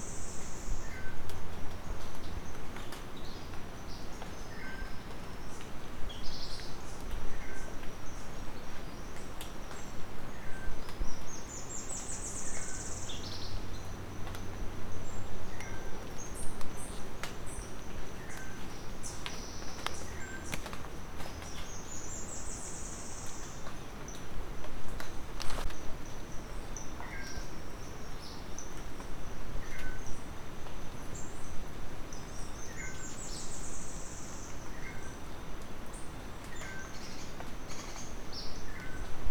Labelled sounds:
Rufous-rumped Antwren (Euchrepomis callinota)
- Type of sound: song